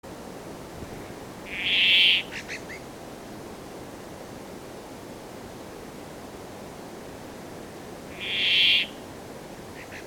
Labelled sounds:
Brambling (Fringilla montifringilla)
- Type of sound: song
- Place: Momskiy Natsional'nyy Ulus, Sakha Republic, Russian Federation
- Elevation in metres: 440
- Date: 2021-06-10 08:00